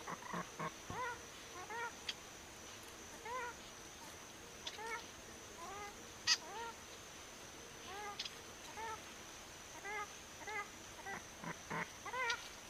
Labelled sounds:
Western Swamphen (Porphyrio porphyrio)
- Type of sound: call